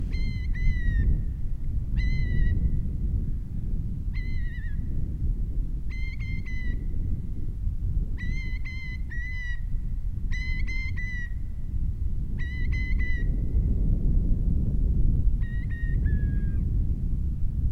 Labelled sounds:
Eurasian Curlew (Numenius arquata)
- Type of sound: alarm call
- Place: Kilmory, Isle of Rum, Scotland, United Kingdom
- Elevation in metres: 20
- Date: 2021-06-06 21:55